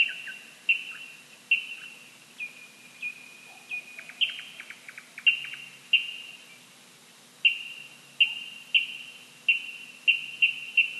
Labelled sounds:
Water Rail (Rallus aquaticus)
- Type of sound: song